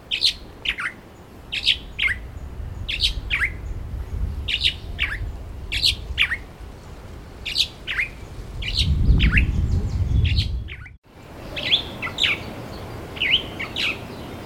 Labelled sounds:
San Cristobal Mockingbird (Mimus melanotis)
- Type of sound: song